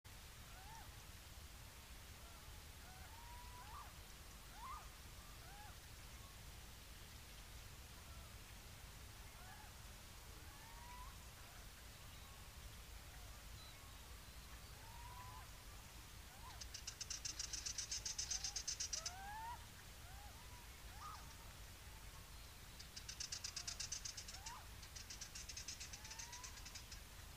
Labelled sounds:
Little Owl (Athene noctua)
- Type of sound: call, song
- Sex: female, male
- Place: dehesa puñana, puebla del río, sevilla, andalucía, Spain
- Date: 2016-02-08
- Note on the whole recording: Parte 5 de 10. Songscape de mochuelo. Este paraje es de carácter privado por lo cual no es muy frecuentado por la gente, una de las razones de que sea uno de los lugares de Sevilla y Huelva más ricos en rapaces nocturnas. También se pueden observar gran cantidad de rastros y evidencias de micromamíferos, otro motivo de tal abundancia de estrigiformes. La finca consta de dos partes, una que se explota agrariamente y otra que tan sólo tiene cierta cantidad de ganado extensivo. Hay grandes y añosos pies de acebuche que proporcionan cobijo a los abundantes mochuelos que se escuchan en este audio (éstos árboles y los olivos domésticos de gran edad cultivados en régimen no intensivo son de su marcada preferencia). Los troncos están rodeados de macizos de matorral, sobre todo lentiscos, que las vacas mantienen controlados mediante su pastar haciendo que se formen islas de arbustos y claros entre ellas. También hay una zona rica en plantas aromáticas como tomillo aceitunero y romero. El songscape está tomado desde antes del anochecer hasta poco después del crepúsculo, momento en que se produce el relevo de los sonidos del día a los de la noche. Al principio las vocalizaciones de los mochuelos no son tan abundantes, pero justo después de anochecer alcanzan su punto álgido para disminuír en la última parte del audio de nuevo, cuando las aves tras haber marcado su territorio y establecido o reforzado sus vínculos de pareja salen a buscar comida. El paisaje sonoro lo comparten con los clásicos sonidos del anochecer en este ecosistema y época, o sea, las llamadas que producen las currucas capirotadas, mirlos y petirrojos antes de acomodarse para el sueño. En la última parte del songscape se escucha el grillo topo cantando destempladamente por las bajas temperaturas que reinan aún en la noche que si bien son demasiado altas para la época no lo son aún lo suficiente como para la óptima vida de estos insectos